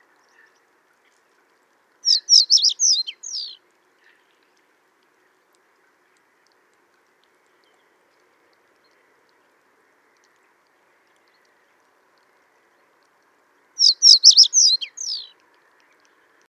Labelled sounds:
Common Reed Bunting (Emberiza schoeniclus)
- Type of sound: song